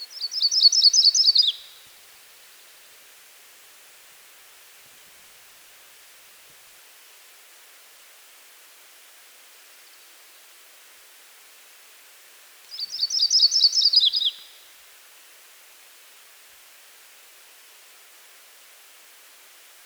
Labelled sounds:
Myrtle Warbler (Setophaga coronata)
- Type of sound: song